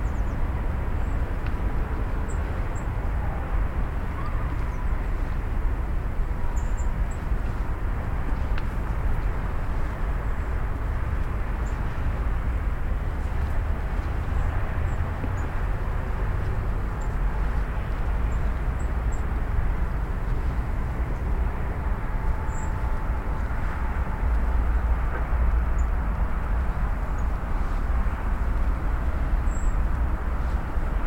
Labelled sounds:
Common Firecrest (Regulus ignicapilla)
- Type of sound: call